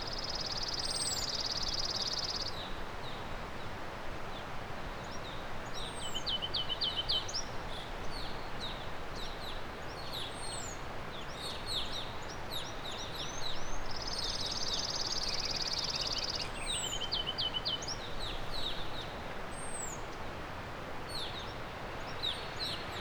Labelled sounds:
Ruby-crowned Kinglet (Corthylio calendula)
- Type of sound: song